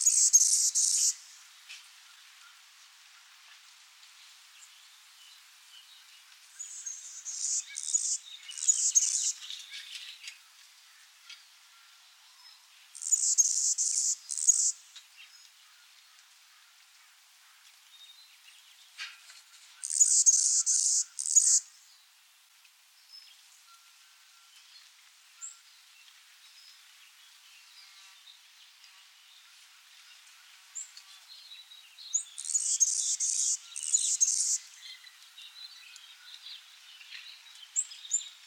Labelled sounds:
Anna's Hummingbird (Calypte anna)
- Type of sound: song